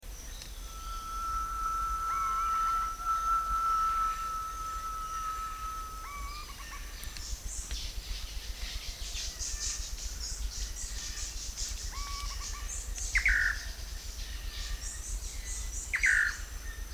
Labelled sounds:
Brazilian Tinamou (Crypturellus strigulosus)
- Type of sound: song
- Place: Cristalino Jungle Lodge, MT, Brazil
- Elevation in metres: 240
- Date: 2004-06-16
- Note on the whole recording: Previously published on AVoCet as AV10106. Certainty: 100%. ID determined by: not specifically indicated; recordist normally sees birds recorded and indicates if any question; matches XC cuts. GPS: Google Earth